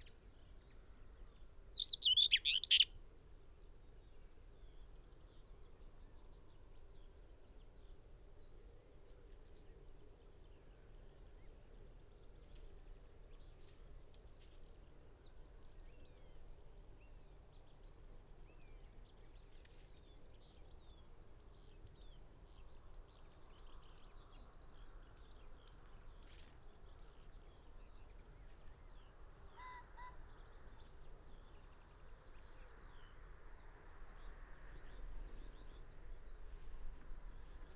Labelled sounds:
Common Whitethroat (Curruca communis)